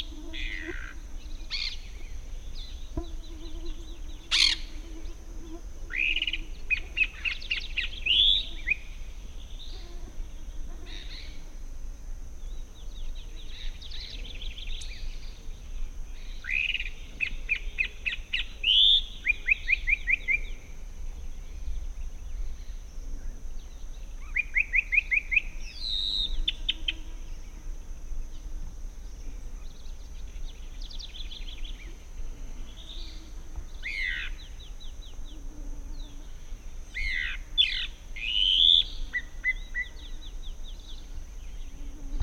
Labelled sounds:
Chalk-browed Mockingbird (Mimus saturninus)
- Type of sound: song